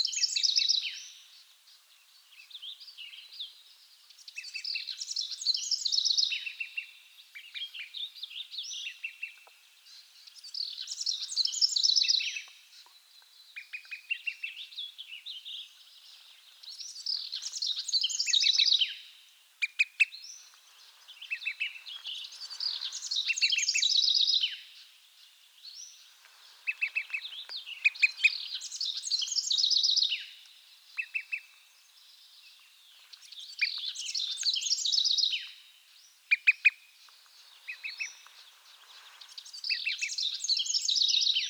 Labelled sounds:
Olive-sided Flycatcher (Contopus cooperi)